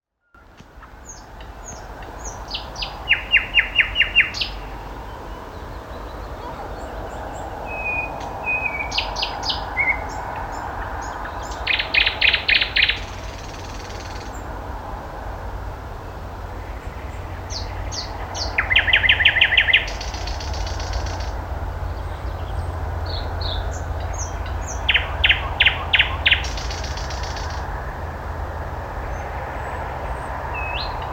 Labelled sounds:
Thrush Nightingale (Luscinia luscinia)
- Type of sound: song
- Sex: male
- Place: Selångersfjärden, Sundsvall, Västernorrlands län, Sweden
- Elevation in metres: 10
- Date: 2023-05-24 21:30